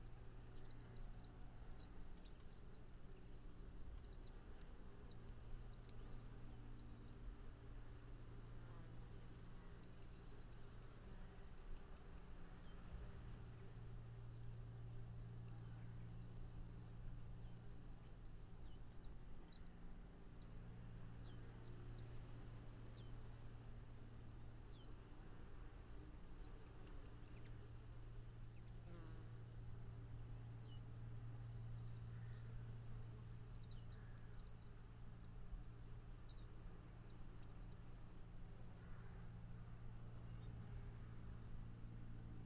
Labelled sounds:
Eurasian Wren (Troglodytes troglodytes)
- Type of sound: subsong